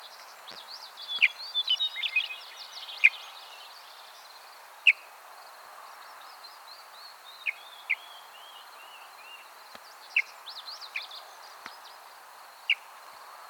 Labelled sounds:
Western Meadowlark (Sturnella neglecta)
- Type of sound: call, song
- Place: Willowbrook, Okanagan-Similkameen, British Columbia, Canada
- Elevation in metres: 380
- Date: 2022-07-18 07:25
- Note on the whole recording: most of the calls are from a female carrying food